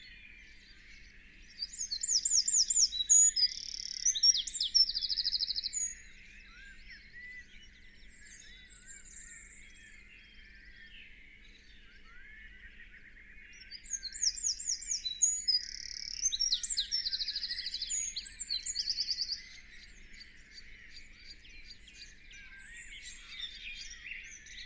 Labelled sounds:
Eurasian Wren (Troglodytes troglodytes)
- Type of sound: song
- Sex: male
- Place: Ryedale District (near Helperthorpe), North Yorkshire, England, United Kingdom
- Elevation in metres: 80
- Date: 2015-04-27 04:51